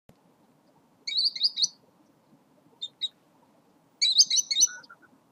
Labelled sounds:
Green Sandpiper (Tringa ochropus)
- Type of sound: flight call
- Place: Oder-Spree (near Spreenhagen), Brandenburg, Germany
- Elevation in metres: 40
- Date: 2015-08-23 05:40